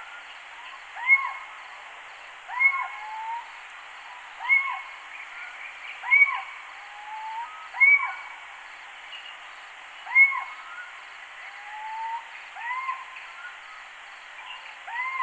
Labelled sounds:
Little Owl (Athene noctua)